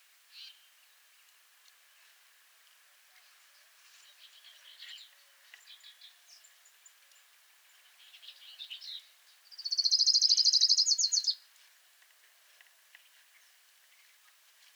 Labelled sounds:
Lucy's Warbler (Leiothlypis luciae)
- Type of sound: song